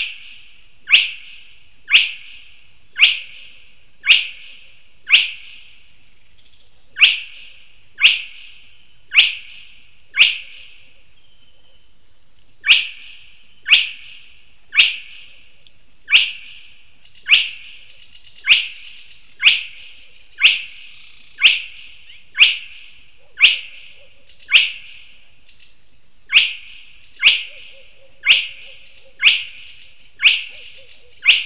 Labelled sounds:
Spotted Crake (Porzana porzana)
- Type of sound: song